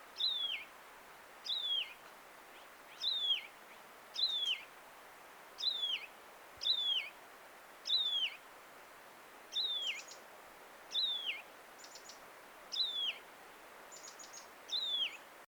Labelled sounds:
Hutton's Vireo (Vireo huttoni)
- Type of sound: song